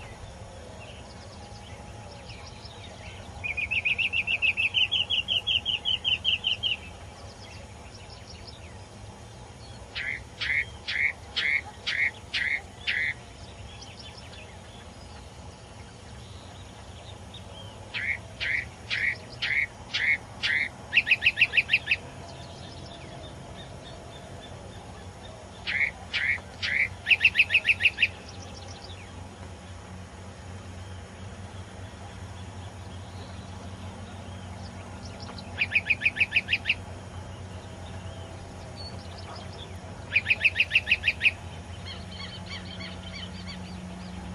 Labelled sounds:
Chalk-browed Mockingbird (Mimus saturninus)
- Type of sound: song